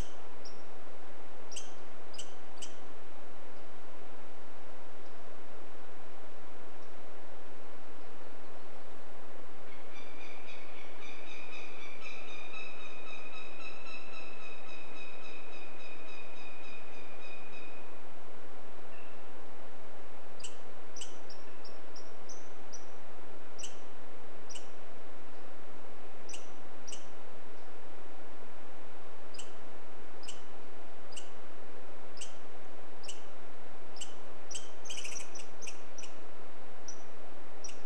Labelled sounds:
Northern Goshawk (Accipiter gentilis)
- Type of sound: call